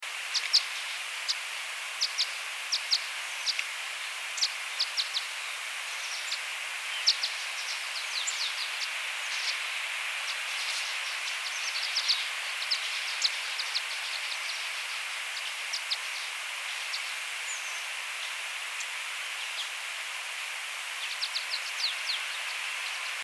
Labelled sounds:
Violet-green Swallow (Tachycineta thalassina)
- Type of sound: call
- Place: Mt Pinos, Ventura County, California, United States
- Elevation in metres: 2700
- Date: 2015-05-05 13:10